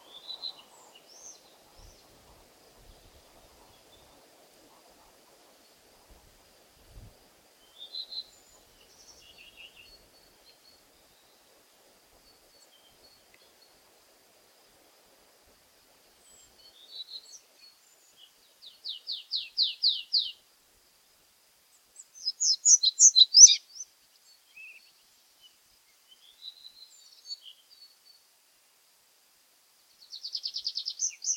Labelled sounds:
Semicollared Flycatcher (Ficedula semitorquata)
- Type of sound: song